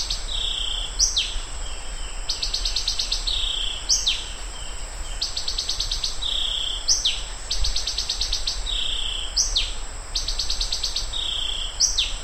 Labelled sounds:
Yellow-breasted Boatbill (Machaerirhynchus flaviventer)